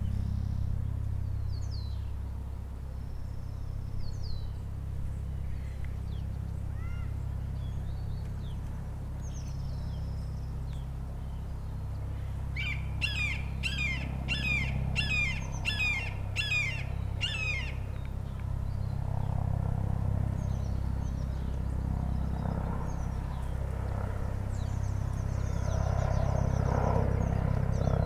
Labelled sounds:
Red-shouldered Hawk (Buteo lineatus)
- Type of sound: call